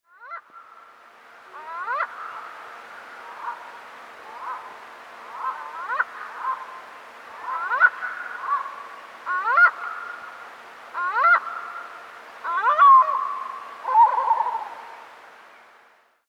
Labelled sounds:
Grey-headed Fish Eagle (Haliaeetus ichthyaetus)
- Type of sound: call
- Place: Nagarhole National Park, Karnataka, India
- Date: 1996-12-24